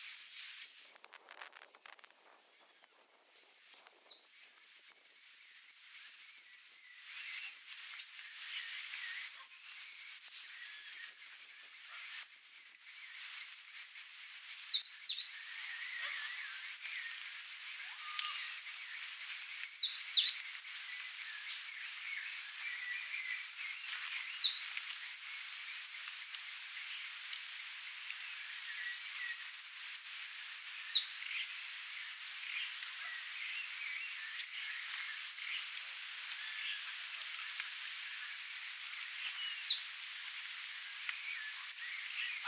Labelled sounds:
Orange-headed Tanager (Thlypopsis sordida)
- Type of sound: song